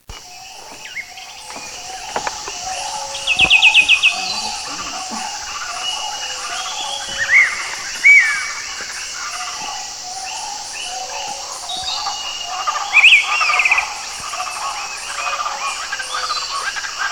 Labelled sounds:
Marbled Wood Quail (Odontophorus gujanensis)
- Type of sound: song
- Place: Sacha Lodge, Rio Napo, Orellana, Ecuador
- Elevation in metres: 250
- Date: 1998-03-03